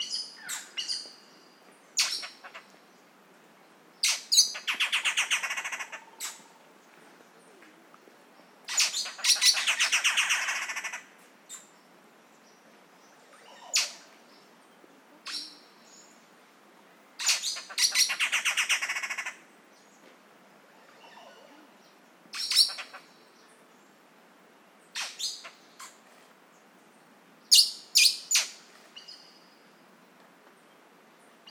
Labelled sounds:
Black-headed Saltator (Saltator atriceps)